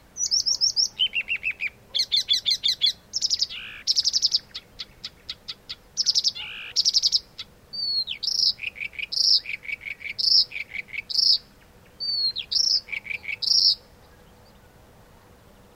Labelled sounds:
Blyth's Reed Warbler (Acrocephalus dumetorum)
- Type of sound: song